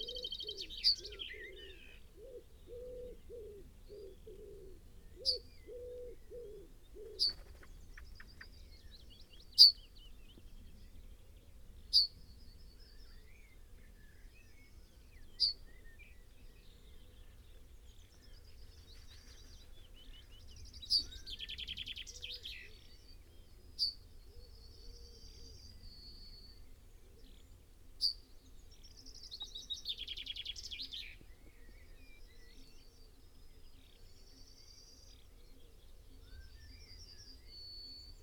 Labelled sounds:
Yellowhammer (Emberiza citrinella)